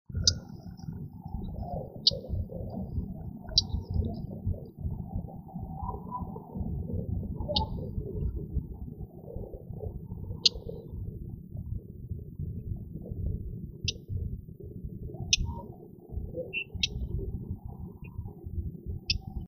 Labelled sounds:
Paddyfield Warbler (Acrocephalus agricola)
- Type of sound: call
- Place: Sangli, Maharashtra, India
- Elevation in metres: 550
- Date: 2013-11-28 09:00
- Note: I saw this bird and it was look like Common chiff chaff Phylloscopus collybita however but it was feeding in reed and very close to water. Call is different but close to Common Chiff chaff. I identify it as Paddy field warbler Acrocephalus agricoa because of its behavior